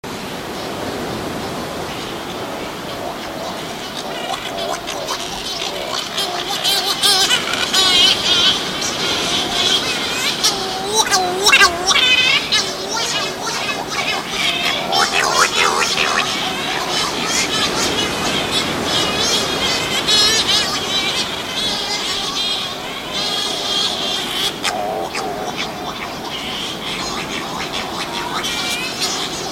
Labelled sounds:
Cory's Shearwater (Calonectris borealis)
- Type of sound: call, flight call
- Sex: female, male
- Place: Coast of Icod de los Vinos, Tenerife, Canary Islands, Spain
- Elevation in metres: 50
- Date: 2017-07-10 22:00
- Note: Birds calling in flight around their breeding colony. There is a background sound of the sea